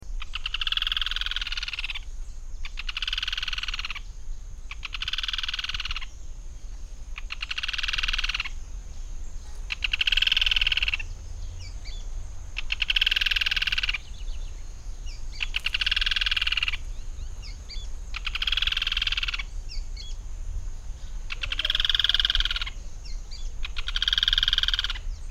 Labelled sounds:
Yellow-chinned Spinetail (Certhiaxis cinnamomeus)
- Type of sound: song
- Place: Belo Oriente, Belo Oriente, Minas Gerais, Brazil
- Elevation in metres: 260
- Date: 2015-07-27 12:00